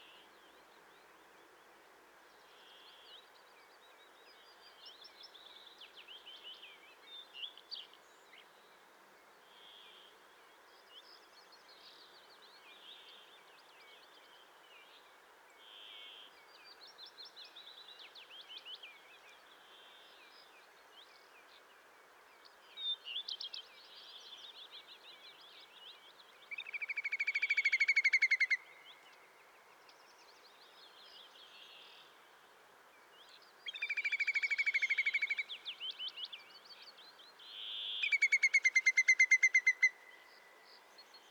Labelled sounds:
Eurasian Whimbrel (Numenius phaeopus)